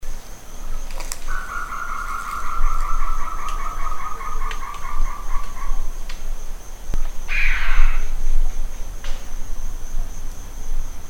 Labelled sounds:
Sri Lanka Frogmouth (Batrachostomus moniliger)
- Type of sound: call
- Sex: female, male
- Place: Molem National Park, Goa, India
- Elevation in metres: 100
- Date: 2015-03-07 19:00
- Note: The first part of the call is made by the male - which was apparently sitting on the egg in the nest and wasn't visible to me (and behind the microphone, hence a little low recording). The female responded in the end who was sitting in the direction of the microphone. I saw the female only. This pair would call at this fixed time every day during the nesting season. Just once. The next day they called EXACTLY at the same time. Those who know this behaviour can easily record this call without playback. Normalised the recording in SoundForge without much editing